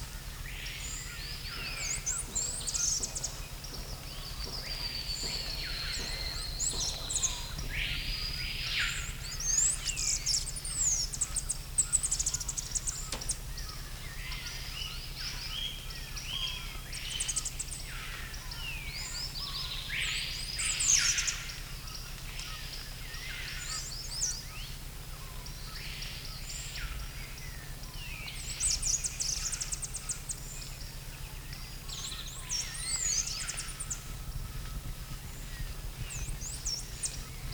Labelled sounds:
Yellow-shouldered Grosbeak (Parkerthraustes humeralis)
- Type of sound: song